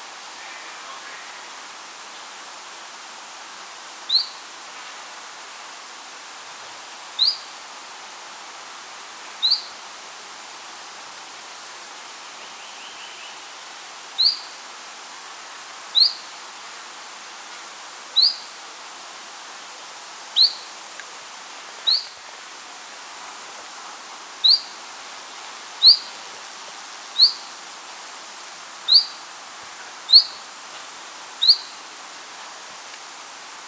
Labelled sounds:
Common Chiffchaff (Phylloscopus collybita)
- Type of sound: call